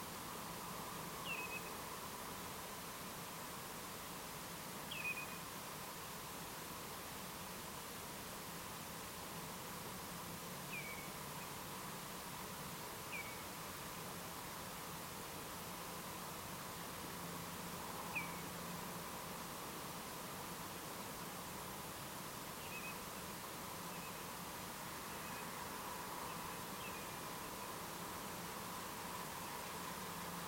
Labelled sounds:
Common Redshank (Tringa totanus)
- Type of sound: flight call, nocturnal flight call
- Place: Cambridge, Cambridgeshire, England, United Kingdom
- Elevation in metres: 10
- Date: 2018-09-18 02:50